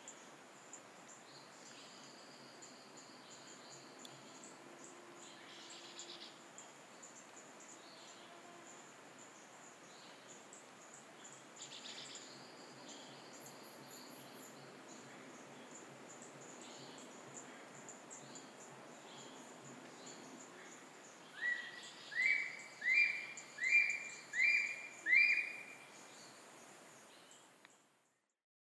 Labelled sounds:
Black Hawk-Eagle (Spizaetus tyrannus)
- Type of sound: call